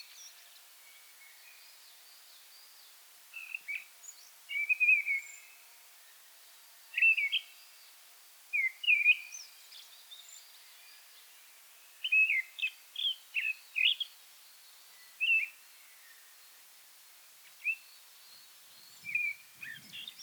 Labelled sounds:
Mistle Thrush (Turdus viscivorus)
- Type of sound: song